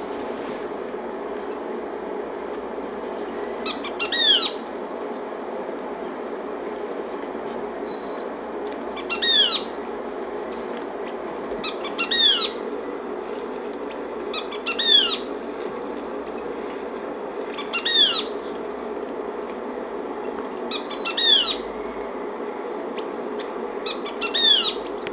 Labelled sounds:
Chestnut-breasted Chlorophonia (Chlorophonia pyrrhophrys)
- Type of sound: alarm call